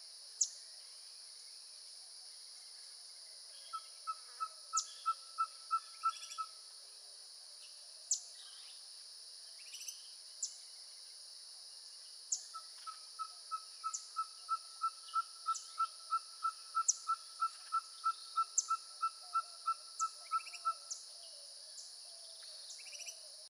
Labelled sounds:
American Redstart (Setophaga ruticilla)
- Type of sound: call